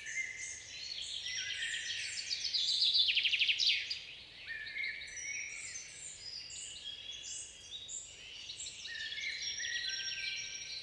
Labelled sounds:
Common Chaffinch (Fringilla coelebs)
- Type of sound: song